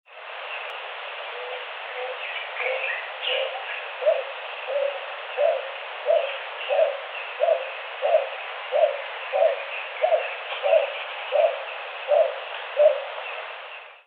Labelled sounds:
Narina Trogon (Apaloderma narina)
- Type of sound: call
- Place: Gwassi Hills, Kenya
- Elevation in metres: 2100
- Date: 2014-11-03 10:00